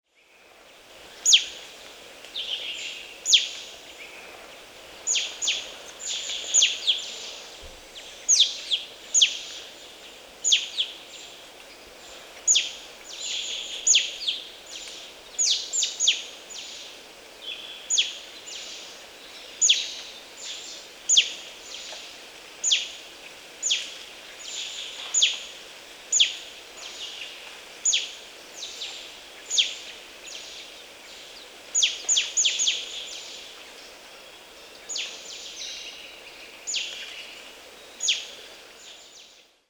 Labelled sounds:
Mountain Bulbul (Ixos mcclellandii)
- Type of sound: song
- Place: Mishmi, India
- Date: 2010-03-27